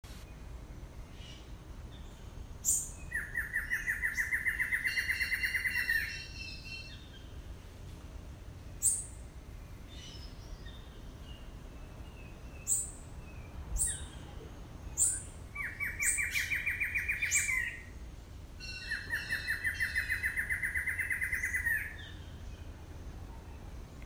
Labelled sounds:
Black-hooded Antshrike (Thamnophilus bridgesi)
- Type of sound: song
- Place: Quepos, Puntarenas Province, Costa Rica
- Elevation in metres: 70
- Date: 2017-12-17 08:00